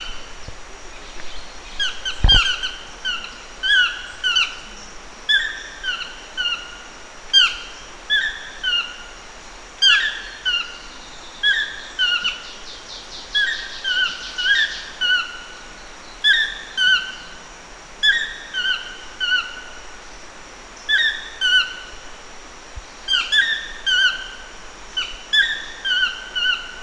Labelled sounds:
Yellow-throated Toucan (Ramphastos ambiguus)
- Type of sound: song
- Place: San Francisco, Antioquia (Reserva Río Claro), Colombia
- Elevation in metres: 320
- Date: 2018-03-07 08:00
- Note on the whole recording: Pair calling in the canopy